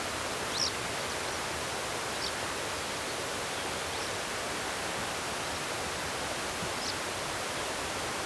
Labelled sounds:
Western Yellow Wagtail (Motacilla flava)
- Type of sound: flight call
- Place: Cabanas de Tavira (near Cabanas), Tavira, Faro, Portugal
- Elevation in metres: 0
- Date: 2019-03-29 10:40
- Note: Gravador / Recorder - Zoom H1n - BOYA BY-MM1 Gravação feita em zona de salinas. / Recording made in salinas zone